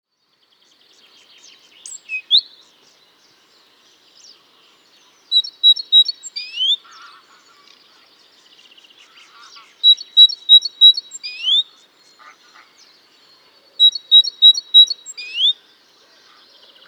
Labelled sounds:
Great Tit (Parus major)
- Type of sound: song
- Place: Hornborgasjön, Västra Götaland, Sweden
- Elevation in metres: 120
- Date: 2013-05-18 04:21